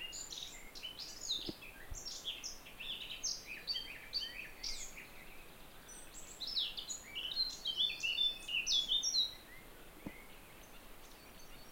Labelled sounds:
Eurasian Blackcap (Sylvia atricapilla)
- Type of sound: song